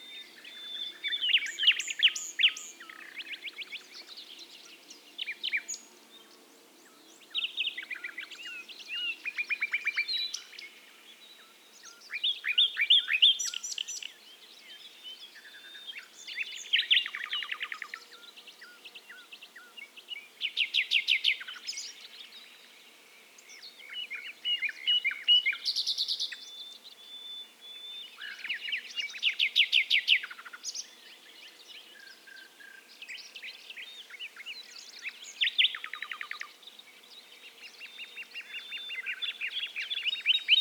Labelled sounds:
Common Nightingale (Luscinia megarhynchos)
- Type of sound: song